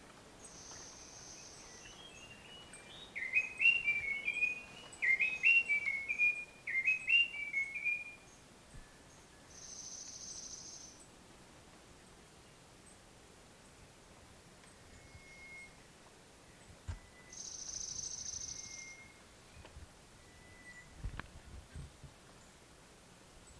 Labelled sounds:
Munchique Wood Wren (Henicorhina negreti)
- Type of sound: song
- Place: Reserva Natural Cerro El Ingles, Valle del Cauca, Colombia
- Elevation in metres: 2100
- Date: 2011-03-11 07:10
- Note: Ref: OHM070B 2149. Borde de bosque, camino del Cerro del Ingles hacia la Florida. 5m del Mic. Vocalización Natural